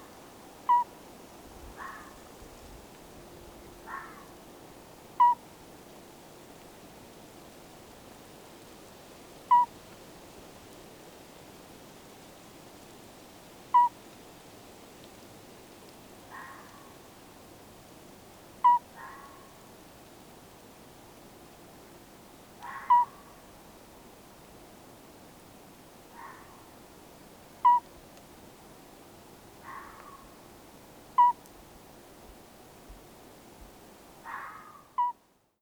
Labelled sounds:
Midwife Toad (Alytes obstetricans)
- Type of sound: advertisement call